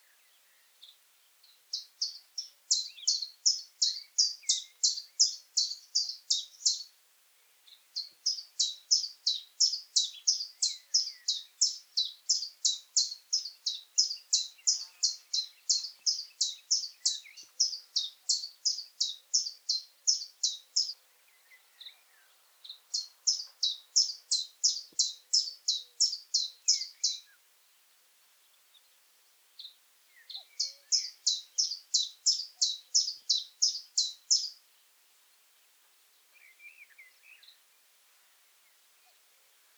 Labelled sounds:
Common Chiffchaff (Phylloscopus collybita)